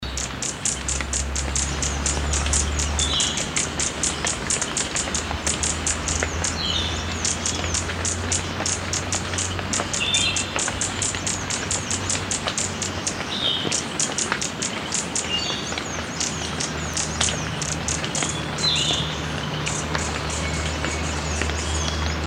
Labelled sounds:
Speckled Hummingbird (Adelomyia melanogenys)
- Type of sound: call, rattle call
- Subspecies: melanogenys
- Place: Napo: 3.5 km SE Cosanga, Ecuador
- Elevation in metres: 2100
- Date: 1997-03-12 6:30